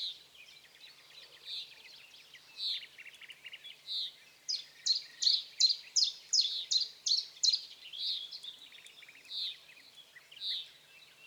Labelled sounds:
Common Chiffchaff (Phylloscopus collybita)
- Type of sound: song